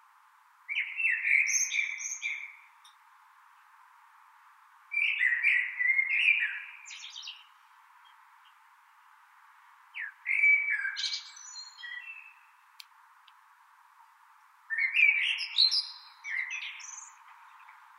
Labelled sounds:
Common Blackbird (Turdus merula)
- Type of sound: song